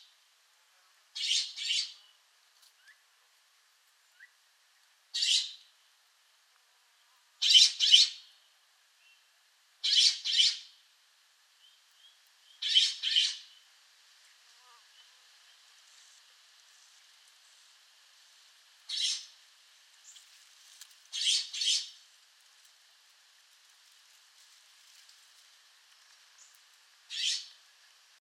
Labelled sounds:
Woodhouse's Scrub Jay (Aphelocoma woodhouseii)